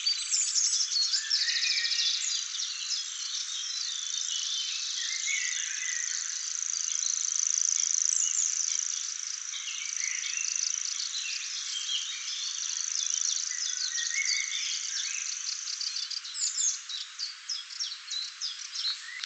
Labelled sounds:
Common Grasshopper Warbler (Locustella naevia)
- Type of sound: song